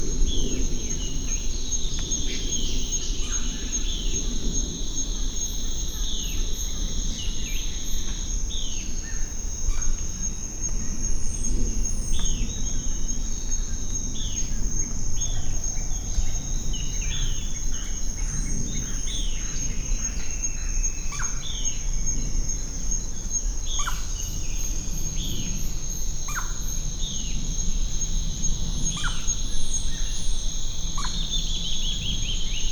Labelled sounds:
Stresemann's Bristlefront (Merulaxis stresemanni)
- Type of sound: call
- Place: Macarani, Bahia, Brazil
- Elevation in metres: 320
- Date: 2016-09-25 17:30